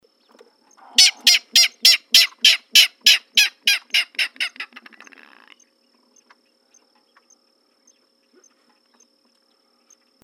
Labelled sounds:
Clapper Rail (Rallus crepitans)
- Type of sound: aggressive 'chuffing' vocalization
- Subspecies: saturatus
- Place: E of Sabine River Bridge, Cameron Par., LA, United States
- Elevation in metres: 1
- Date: 2011-05-05 19:00